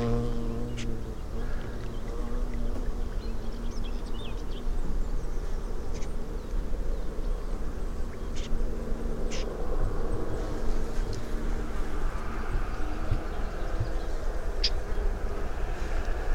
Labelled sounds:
Common Whitethroat (Curruca communis)
- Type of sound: begging call